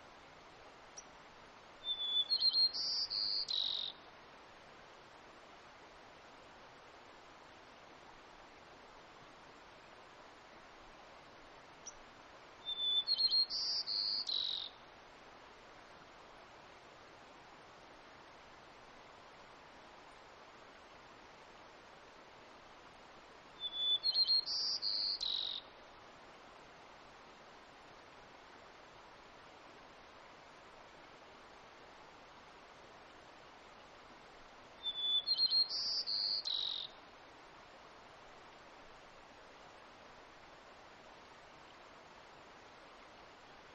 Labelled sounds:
White-crowned Sparrow (Zonotrichia leucophrys)
- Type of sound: song